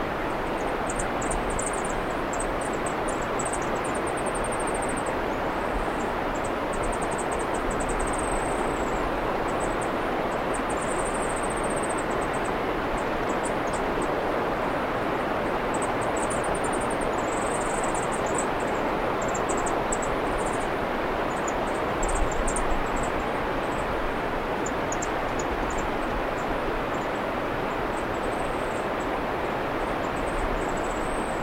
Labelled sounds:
Pearled Treerunner (Margarornis squamiger)
- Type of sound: song